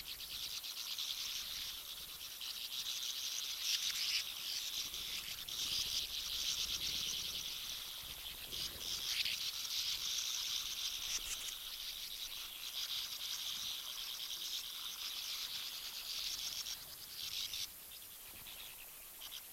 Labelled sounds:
Sand Martin (Riparia riparia)